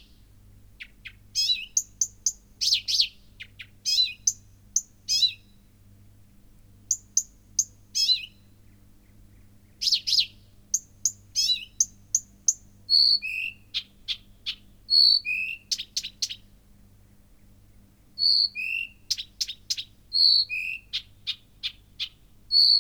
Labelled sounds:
Blyth's Reed Warbler (Acrocephalus dumetorum)